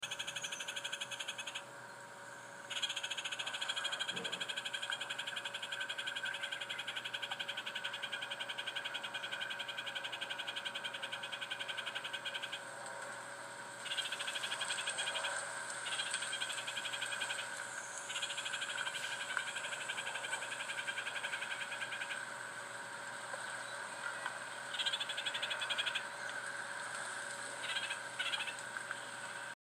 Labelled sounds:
Red-crowned Parakeet (Cyanoramphus novaezelandiae)
- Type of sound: call
- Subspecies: novaezelandiae
- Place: Tiritiri Matangi island, Auckland, New Zealand
- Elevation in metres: 40
- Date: 2012-11-19 15:00